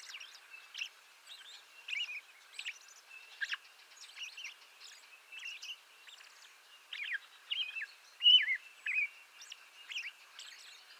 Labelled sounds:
American Robin (Turdus migratorius)